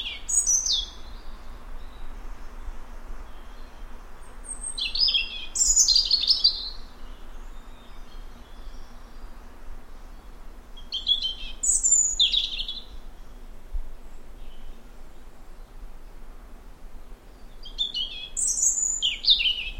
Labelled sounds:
European Robin (Erithacus rubecula)
- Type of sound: song